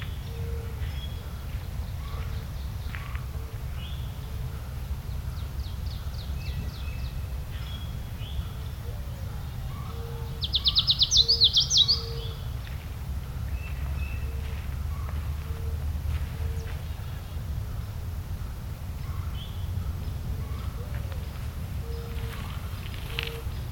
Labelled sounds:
Common Yellowthroat (Geothlypis trichas)